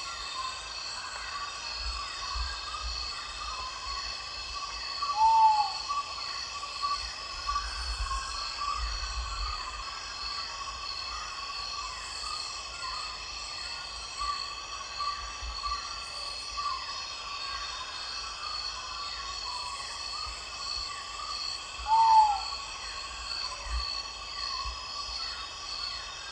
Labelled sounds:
Reddish Scops Owl (Otus rufescens)
- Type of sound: song